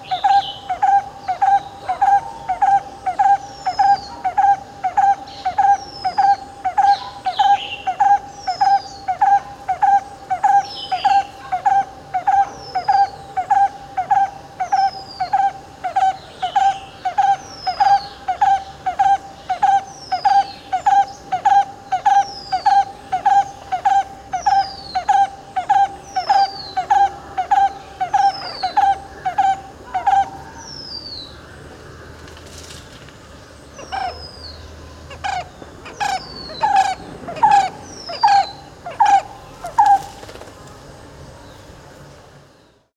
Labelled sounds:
Brown-headed Barbet (Psilopogon zeylanicus)